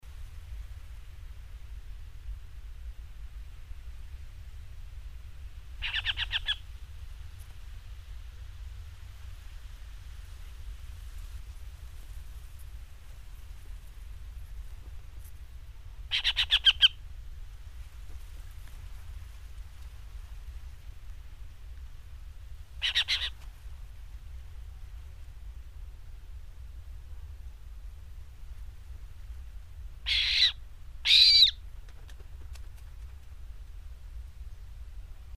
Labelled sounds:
Montagu's Harrier (Circus pygargus)
- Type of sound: call
- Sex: female
- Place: Sierra Norte de Sevilla (near Gerena), Sevilla, Andalucía, Spain
- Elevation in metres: 60
- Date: 2017-04-06